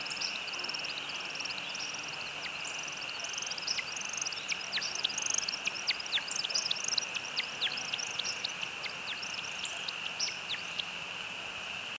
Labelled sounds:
American Woodcock (Scolopax minor)